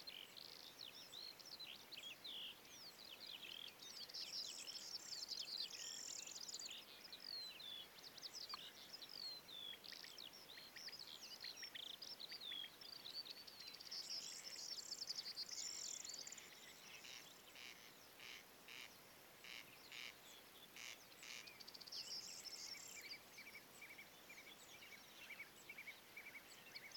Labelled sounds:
Corn Crake (Crex crex)
- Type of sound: song
- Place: Varennes-le-Grand, Saône-et-Loire, Bourgogne-Franche-Comté, France
- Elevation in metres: 170
- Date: 2020-05-21 06:00